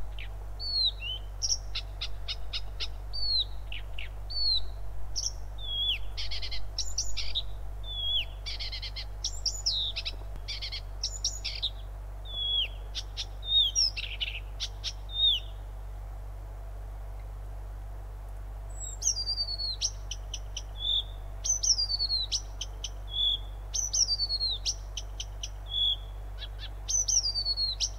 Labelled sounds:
Blyth's Reed Warbler (Acrocephalus dumetorum)